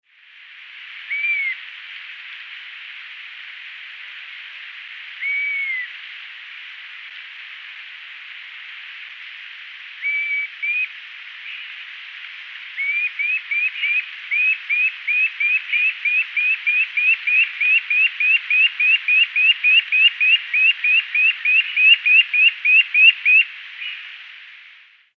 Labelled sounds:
Buff-bellied Puffbird (Notharchus swainsoni)
- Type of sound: call
- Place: PN Iguazu-Yacaratia, Misiones, Argentina
- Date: 1995-03-22